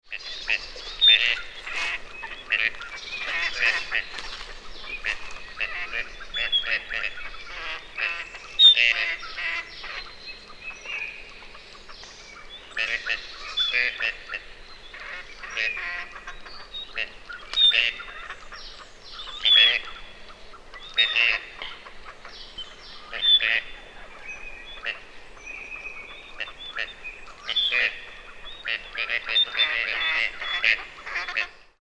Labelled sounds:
Gadwall (Mareca strepera)
- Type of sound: call
- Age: adult
- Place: Arrondissement de Beaune (near Saint-Nicolas-lès-Cîteaux), Côte-d'Or, Bourgogne-Franche-Comté, France
- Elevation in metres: 200
- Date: 2023-02-12 09:00
- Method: in the hand